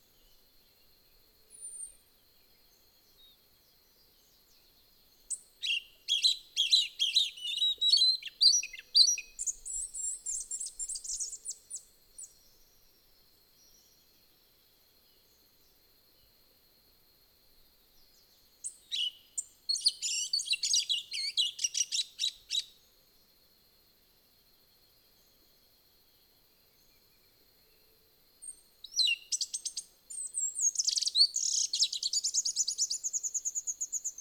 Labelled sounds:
Yellow-legged Thrush (Turdus flavipes)
- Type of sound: song